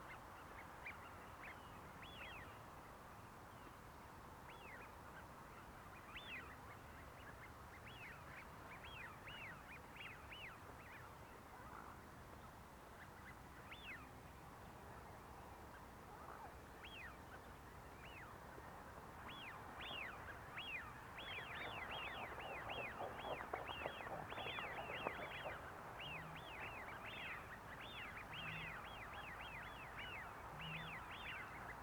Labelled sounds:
Eurasian Wigeon (Mareca penelope)
- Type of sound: call
- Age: adult
- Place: Gmina Osieczna (near Wojnowice), leszczyński, Wielkopolskie, Poland
- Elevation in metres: 70
- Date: 2021-03-24 18:40
- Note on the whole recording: Lake ca. 50 ha. Flock of ca. 1220 Wigeons. Recorder Zoom H1N. No edit